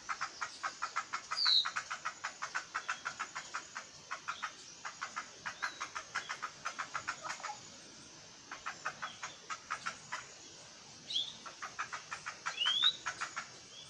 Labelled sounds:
Thick-billed Euphonia (Euphonia laniirostris)